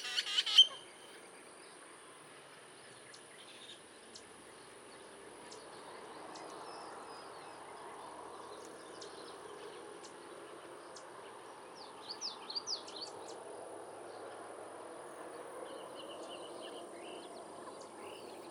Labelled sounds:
Great-tailed Grackle (Quiscalus mexicanus)